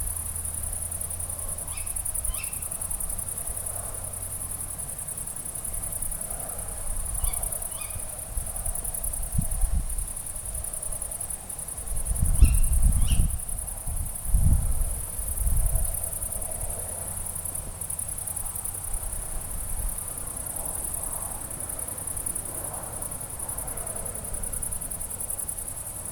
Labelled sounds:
Tawny Owl (Strix aluco)
- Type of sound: flight call